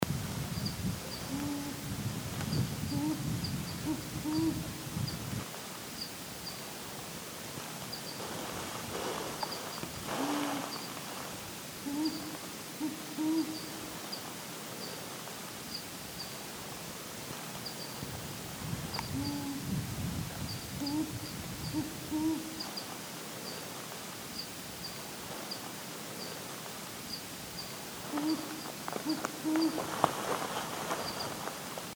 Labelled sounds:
Omani Owl (Strix butleri)
- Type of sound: song
- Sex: male
- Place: Bald Sayt, Al Batinah North Governorate, Oman
- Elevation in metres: 900
- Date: 2018-02-03 01:30